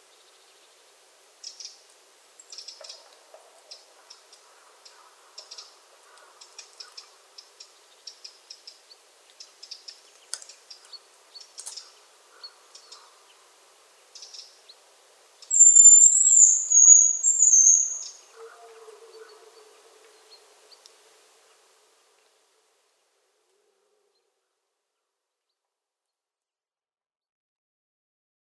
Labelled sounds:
Hazel Grouse (Tetrastes bonasia)
- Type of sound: song